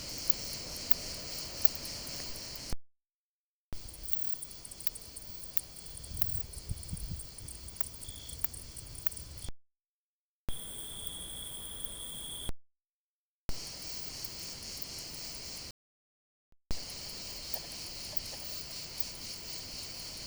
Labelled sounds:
Lily Bush-cricket (Tylopsis lilifolia)
- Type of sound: calling song
- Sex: male
- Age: adult
- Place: Bologna, Città Metropolitana di Bologna, Emilia-Romagna, Italy
- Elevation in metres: 140
- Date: 2015-07-26 19:00
- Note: Single "zips" by T. lilifolia, mostly saturated, can be overheard but not fully separated from the background